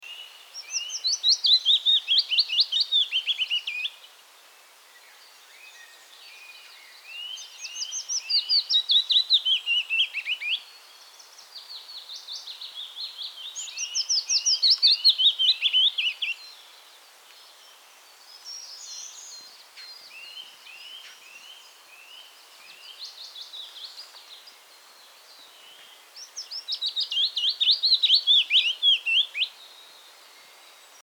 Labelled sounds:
Willow Warbler (Phylloscopus trochilus)
- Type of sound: song
- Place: Dwingelderveld, Drenthe, Netherlands
- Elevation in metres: 5
- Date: 2009-04-06